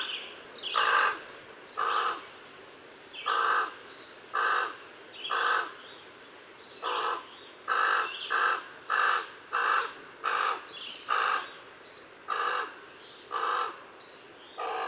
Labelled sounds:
Northern Raven (Corvus corax)